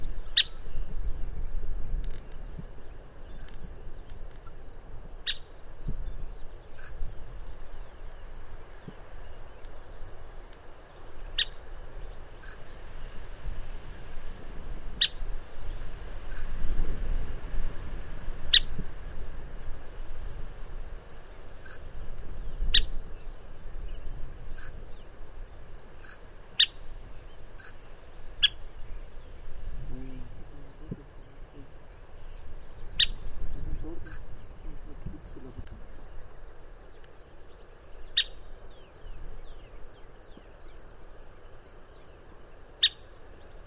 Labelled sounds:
Scissor-tailed Flycatcher (Tyrannus forficatus)
- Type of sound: call, song, camara nikon p900, wind
- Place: General Bravo, Nuevo León, Mexico
- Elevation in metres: 260
- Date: 2017-04-09 07:30